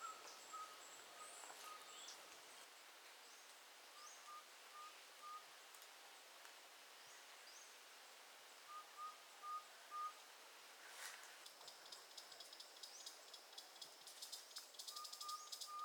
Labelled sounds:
Subtropical Pygmy Owl (Glaucidium parkeri)
- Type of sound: song